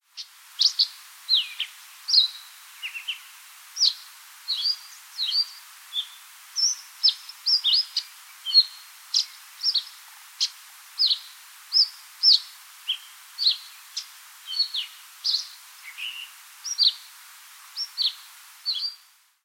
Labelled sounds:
Karoo Scrub Robin (Cercotrichas coryphoeus)
- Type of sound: song
- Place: Willowmore, Western District, Eastern Cape, South Africa
- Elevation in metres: 1000
- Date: 2017-09-15 06:28